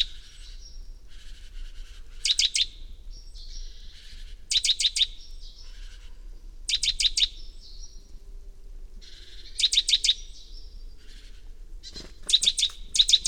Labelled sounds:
Great Tit (Parus major)
- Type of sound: call